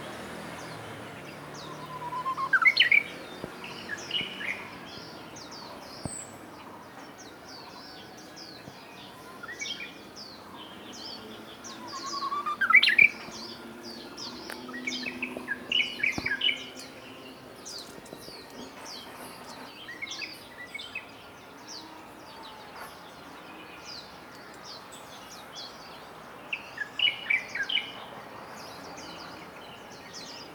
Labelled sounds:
Manchurian Bush Warbler (Horornis canturians)
- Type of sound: song